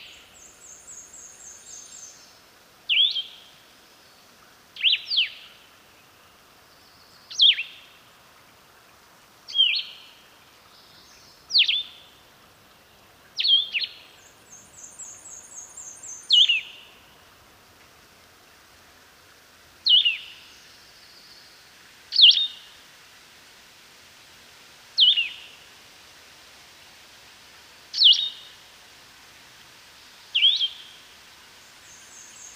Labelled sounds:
Blue-headed Vireo (Vireo solitarius)
- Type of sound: song